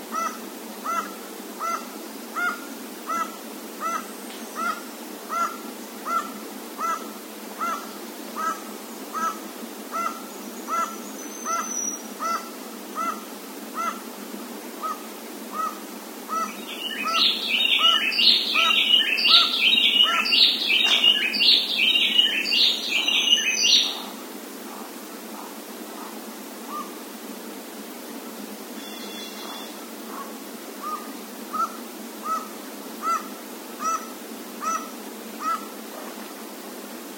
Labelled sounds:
Chestnut-tipped Toucanet (Aulacorhynchus derbianus)
- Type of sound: song